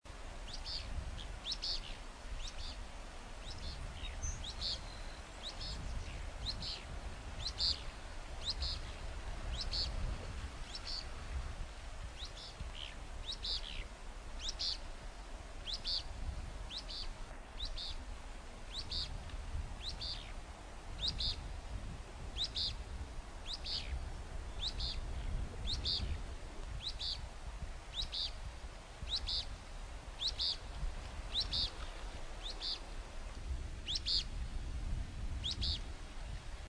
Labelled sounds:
Pale-breasted Spinetail (Synallaxis albescens)
- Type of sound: call, song
- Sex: female, male
- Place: Laguna Blanca, San Pedro, Paraguay
- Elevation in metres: 200
- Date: 2002-01-19 08:00
- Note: Songs and calls from a pair of spinetails. Grassland and low Cerrado vegetation. Their song is quite different from spinetails of subspecies albescensfound in central Argentina (Buenos Aires and Córdoba)